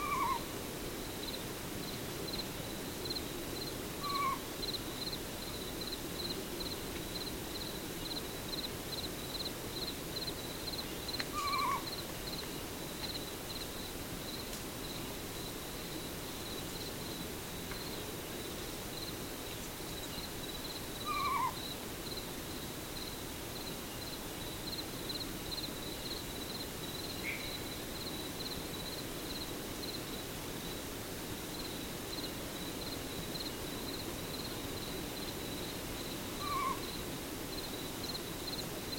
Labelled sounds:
Western Screech Owl (Megascops kennicottii)